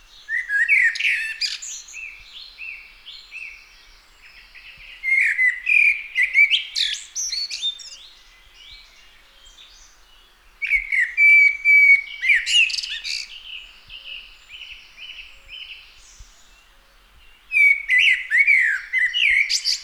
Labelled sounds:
Common Blackbird (Turdus merula)
- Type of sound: song